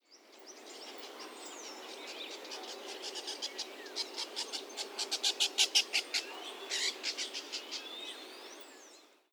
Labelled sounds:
Common Starling (Sturnus vulgaris)
- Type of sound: flight call
- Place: Tychy, Tychy, śląskie, Poland
- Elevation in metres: 260
- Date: 2020-05-28 20:59
- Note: Fish ponds in the forest, birds flying before roost, high pass filter 300 Hz 48 dB, ZOOM H1n